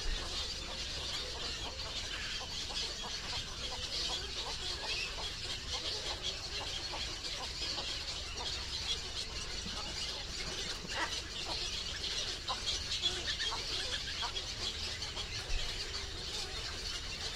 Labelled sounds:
Western Cattle Egret (Bubulcus ibis)